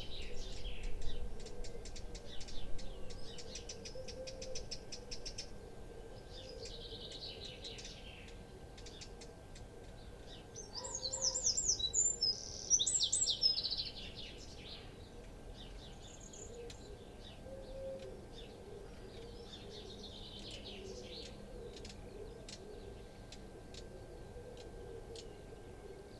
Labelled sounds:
Eurasian Wren (Troglodytes troglodytes)